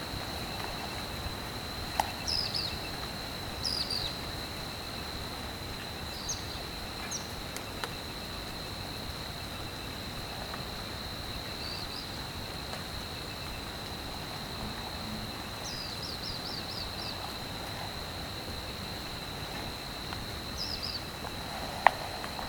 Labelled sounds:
Grey-rumped Swift (Chaetura cinereiventris)
- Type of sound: flight call
- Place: PP Urugua-i, Misiones, Argentina
- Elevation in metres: 320
- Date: 2019-04-04 19:00